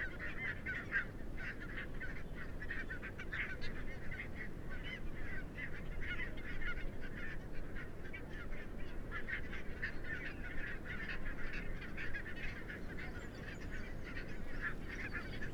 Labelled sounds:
Barnacle Goose (Branta leucopsis)